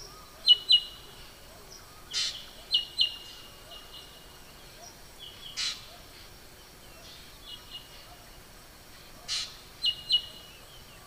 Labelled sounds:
Black Drongo (Dicrurus macrocercus)
- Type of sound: call